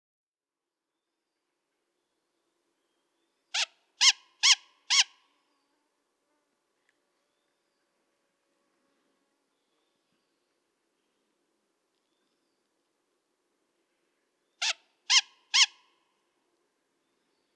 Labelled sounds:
Great Grey Owl (Strix nebulosa)
- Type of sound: begging call
- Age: juvenile
- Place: Västra Götalands län, Sweden
- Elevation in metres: 90
- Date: 2017-06-21 21:38